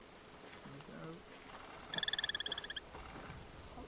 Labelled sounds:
Henderson's Ground Jay (Podoces hendersoni)
- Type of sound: nocturnal flight call, song
- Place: Sevrei, Ömnögovi, Mongolia
- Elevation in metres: 1300
- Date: 2017-05-24 09:00